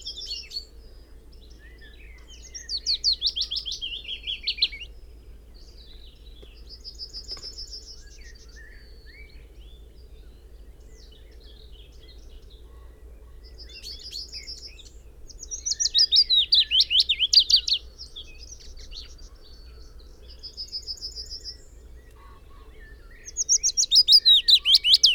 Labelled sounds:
Willow Warbler (Phylloscopus trochilus)
- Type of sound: song